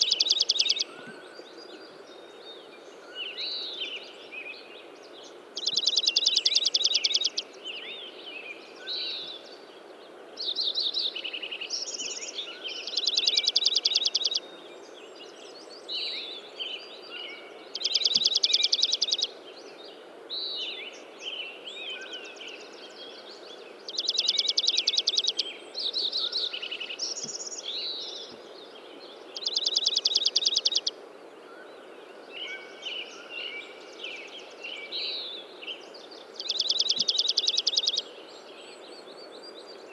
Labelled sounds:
Dark-eyed Junco (Junco hyemalis)
- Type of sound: song